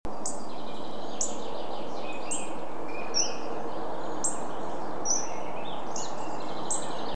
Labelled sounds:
Hawfinch (Coccothraustes coccothraustes)
- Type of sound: call
- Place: Sjøholt nature reserve, Ørskog kommune, Møre og Romsdal, Norway
- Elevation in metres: 150
- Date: 2018-04-12 05:00
- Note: Audio from unattended SM4 Songmeter in pure stand of Acer platanoides woodland (an introduced species to Norway) in Sjøholt nature reserve. No filter except built in 220 Hz High Pass from the SM4, 22050 sample rate. I am not sure if this should be listed as call or song. I assume the call is from an adult bird this early in spring